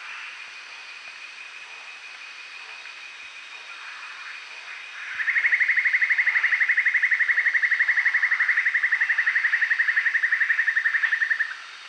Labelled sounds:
White-necked Puffbird (Notharchus hyperrhynchus)
- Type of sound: song